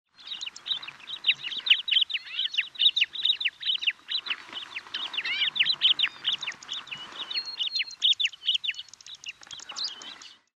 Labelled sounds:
Cape Longclaw (Macronyx capensis)
- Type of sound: call
- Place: Memel area, Free State, South Africa
- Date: 2014-10-25 07:00